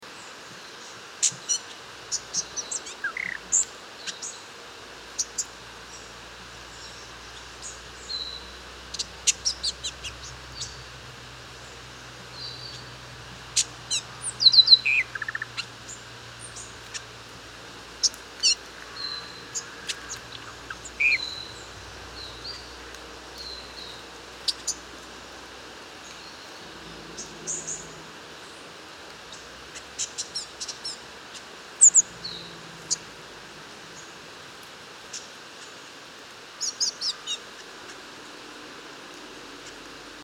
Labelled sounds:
Tasmanian Thornbill (Acanthiza ewingii)
- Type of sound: call
- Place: Sheffield, Kentish Council, Tasmania, Australia
- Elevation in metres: 340
- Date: 2020-07-02 09:30